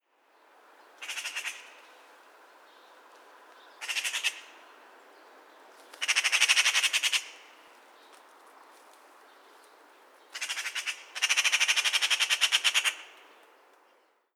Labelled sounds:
Eurasian Magpie (Pica pica)
- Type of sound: alarm call, call
- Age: adult
- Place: Tychy, Tychy, Śląskie, Poland
- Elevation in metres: 260
- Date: 2020-08-05 09:30